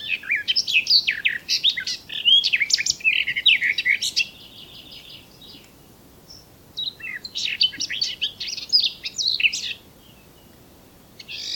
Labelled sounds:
Garden Warbler (Sylvia borin)
- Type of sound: song